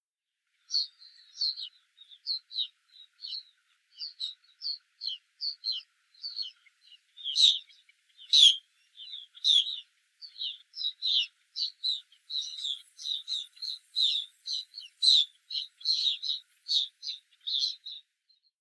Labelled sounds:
Whiskered Tern (Chlidonias hybrida)
- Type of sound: call, flight call
- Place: Saint-Michel-en-Brenne, Indre, Centre, France
- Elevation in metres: 90
- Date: 2015-07-26 11:51